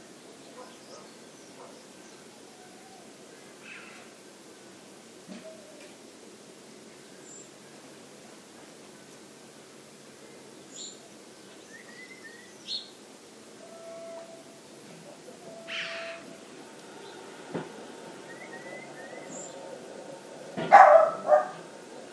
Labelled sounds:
Red-billed Chough (Pyrrhocorax pyrrhocorax)
- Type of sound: flight call